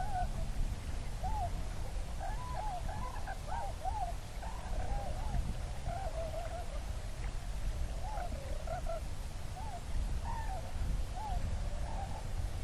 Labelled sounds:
Tundra Swan (Cygnus columbianus)
- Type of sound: call